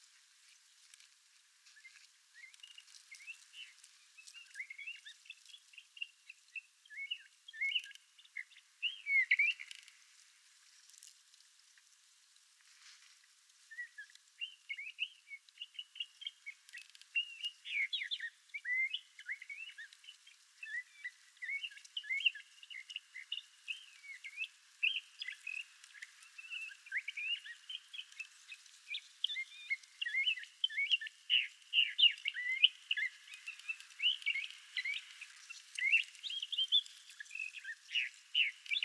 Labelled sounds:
LeConte's Thrasher (Toxostoma lecontei)
- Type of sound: song